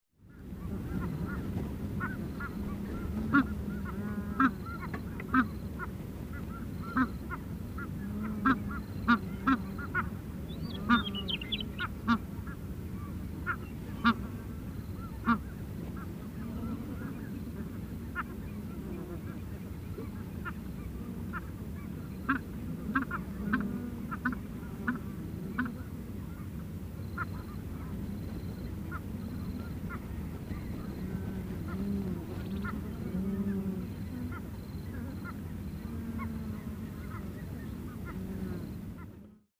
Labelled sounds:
Ross's Goose (Anser rossii)
- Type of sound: call
- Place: Vendel Road, Salton Sea NWR, Brawley, Imperial County, California, United States
- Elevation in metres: -70
- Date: 2018-01-29 13:59
- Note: 50 in field at close range